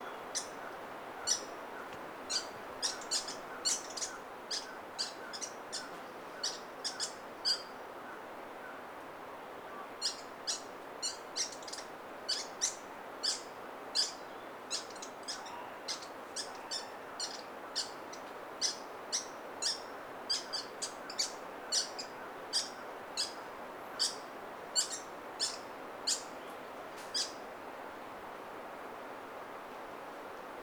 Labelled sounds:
Green Hermit (Phaethornis guy)
- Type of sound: call
- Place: Parque Regional Barbas-Bremen, Filandia, Quindio, Colombia
- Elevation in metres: 1800
- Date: 2013-01-22 16:00
- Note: Ref OHM271. Natural vocalization. Distance to Mic: 5 m. A rare call, One bird perched in understory. Low Montane Cloud Forest. Sunny weather. Not filtering